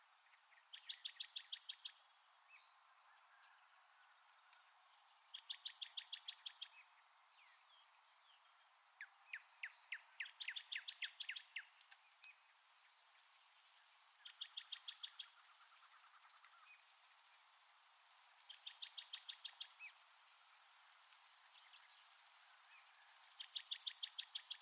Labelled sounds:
Tumbes Sparrow (Rhynchospiza stolzmanni)
- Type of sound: song
- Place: Zapotillo (near relleno sanitario), Loja, Ecuador
- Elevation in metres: 300
- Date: 2015-01-20 10:30